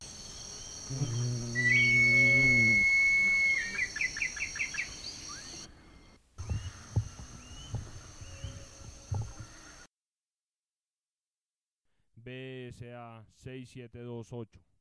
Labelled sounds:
Great Black Hawk (Buteogallus urubitinga)
- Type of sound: song
- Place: PNN Chiribiquete, Solano, Caquetá, Colombia
- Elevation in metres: 350
- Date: 2001-02-01